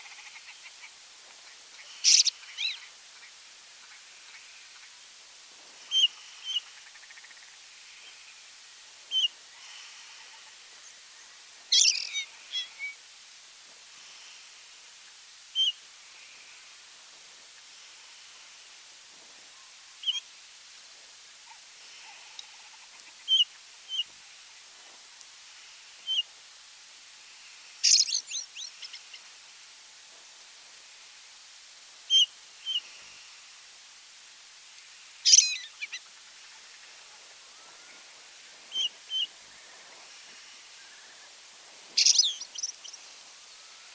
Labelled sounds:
Ring Ouzel (Turdus torquatus)
- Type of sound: song